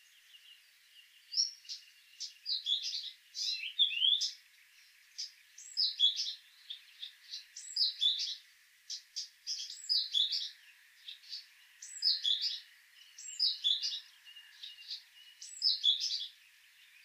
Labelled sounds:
Blyth's Reed Warbler (Acrocephalus dumetorum)
- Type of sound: song